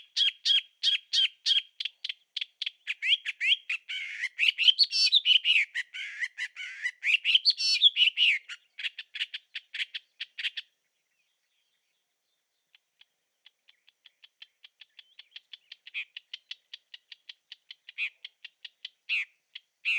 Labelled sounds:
Thick-billed Warbler (Arundinax aedon)
- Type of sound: song